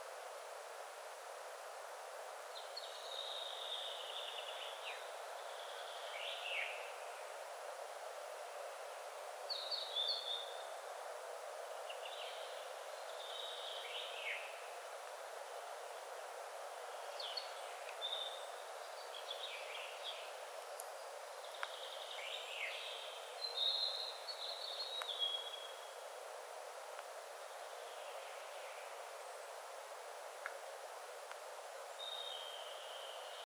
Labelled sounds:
Common Chaffinch (Fringilla coelebs)